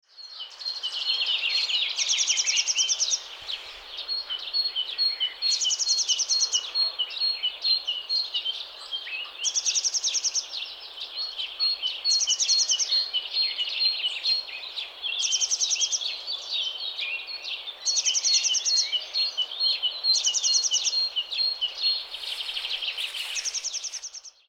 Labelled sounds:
Great Tit (Parus major)
- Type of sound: song
- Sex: male
- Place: Mława (near Mlawa), Mława County, Masovian Voivodeship, Poland
- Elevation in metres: 140
- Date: 2016-04-17 05:00